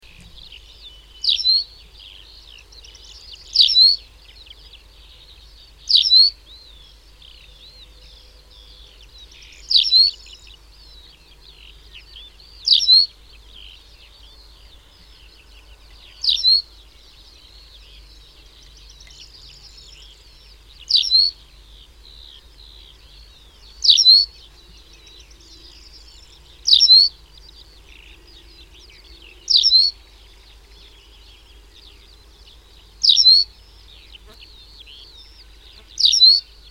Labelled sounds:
Tawny Pipit (Anthus campestris)
- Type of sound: song
- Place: Gmina Różan (near Różan), makowski, mazowieckie, Poland
- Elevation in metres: 110
- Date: 2009-08-01 05:57
- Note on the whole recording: song on post and song in the flight from 48sec, (bird not duplicated in other recordings)